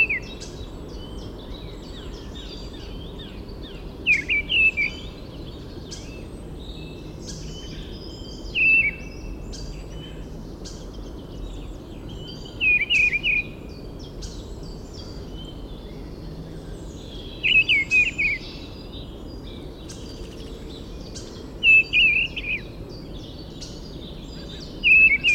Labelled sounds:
Mistle Thrush (Turdus viscivorus)
- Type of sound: song